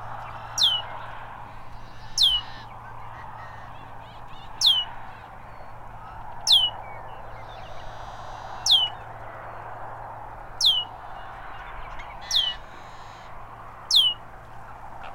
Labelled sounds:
Red-winged Blackbird (Agelaius phoeniceus)
- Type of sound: call